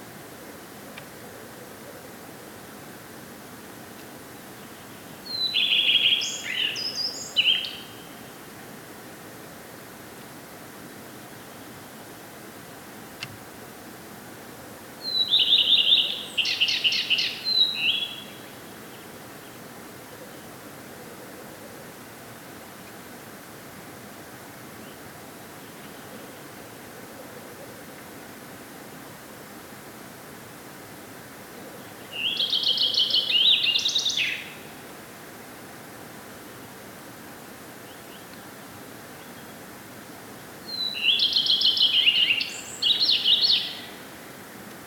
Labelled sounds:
Common Redstart (Phoenicurus phoenicurus)
- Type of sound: song